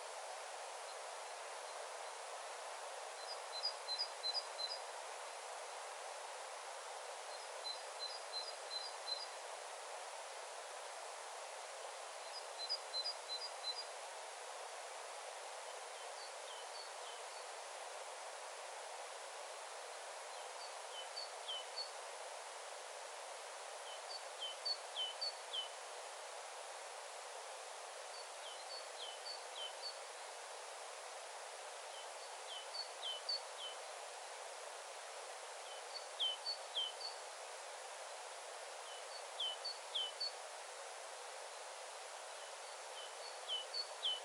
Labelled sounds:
Great Tit (Parus major)